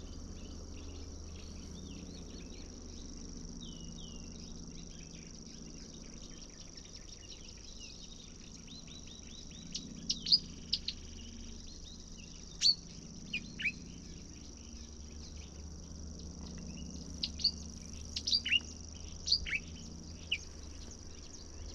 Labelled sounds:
Marsh Warbler (Acrocephalus palustris)